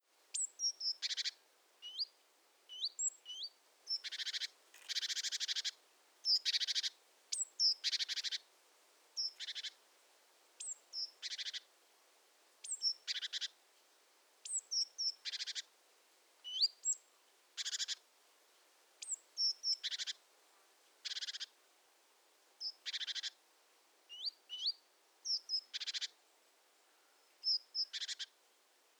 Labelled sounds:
Great Tit (Parus major)
- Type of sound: alarm call, call, flight call, song
- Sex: male
- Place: Underhill Farm, Peak National Park, Staffordshire, England, United Kingdom
- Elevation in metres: 340
- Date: 2018-08-30 17:30
- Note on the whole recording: close mic in stereo xy